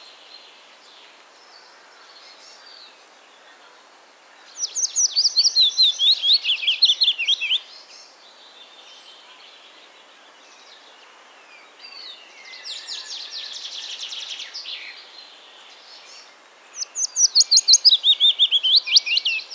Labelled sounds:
Willow Warbler (Phylloscopus trochilus)
- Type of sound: song